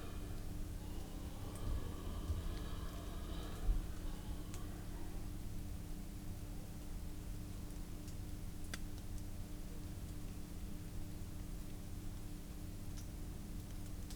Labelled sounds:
Tawny Owl (Strix aluco)
- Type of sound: call